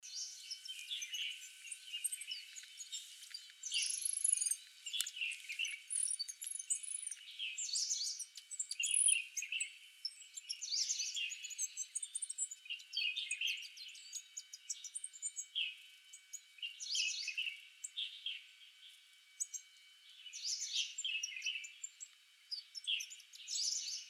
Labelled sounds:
Yellow-bellied Tit (Pardaliparus venustulus)
- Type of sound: song
- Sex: male
- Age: adult
- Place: Yingzhou Park (North Gate) (near Shanghai), Shang Hai Shi, China
- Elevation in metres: 0
- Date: 2013-03-15 06:09